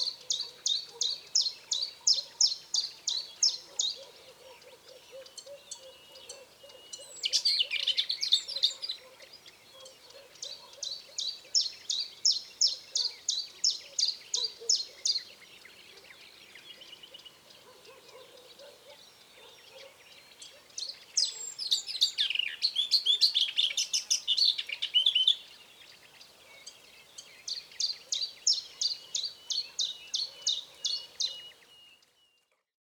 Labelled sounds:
Common Chiffchaff (Phylloscopus collybita)
- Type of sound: song